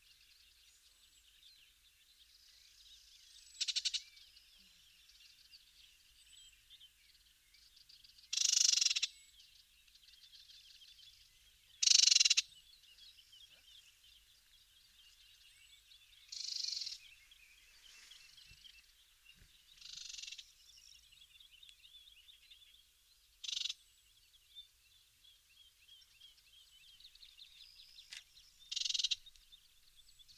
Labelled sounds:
Melodious Warbler (Hippolais polyglotta)
- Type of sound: alarm call